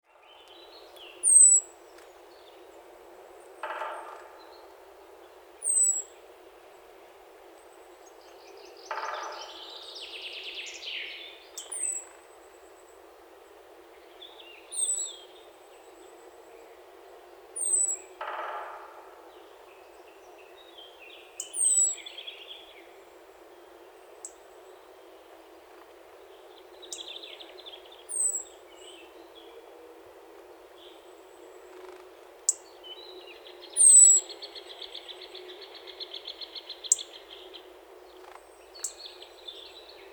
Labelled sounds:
European Robin (Erithacus rubecula)
- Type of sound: alarm call
- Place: Gmina Iłowo-Osada (near Iłowo-Osada), Działdowo County, Warmian-Masurian Voivodeship, Poland
- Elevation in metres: 150
- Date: 2014-04-25 07:30